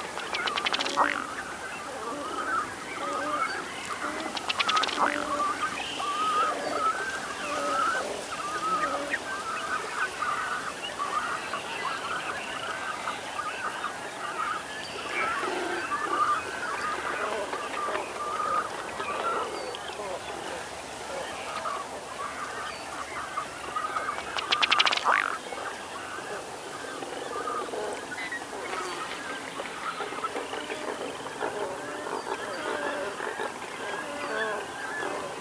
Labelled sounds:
Ruddy Duck (Oxyura jamaicensis)
- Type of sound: call